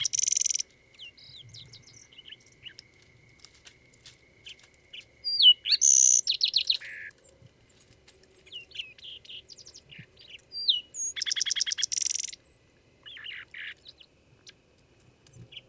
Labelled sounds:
Green-tailed Towhee (Pipilo chlorurus)
- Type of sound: song